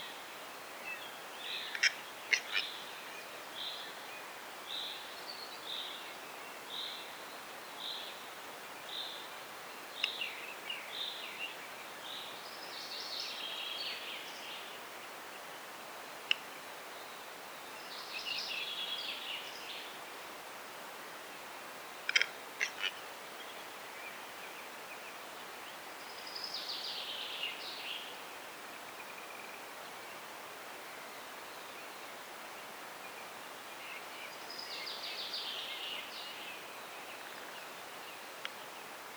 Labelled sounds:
Western Capercaillie (Tetrao urogallus)
- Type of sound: song
- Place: Vihtra, Põhja-Pärnumaa Rural Municipality, Pärnu County, Estonia
- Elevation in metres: 30
- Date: 2022-04-22 05:30